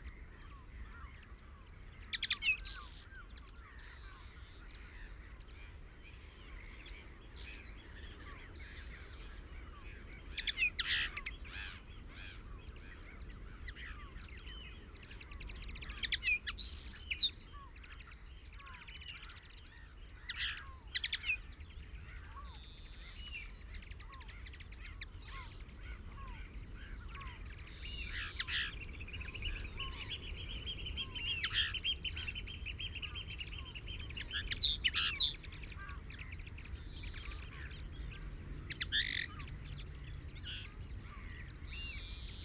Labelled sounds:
Common Linnet (Linaria cannabina)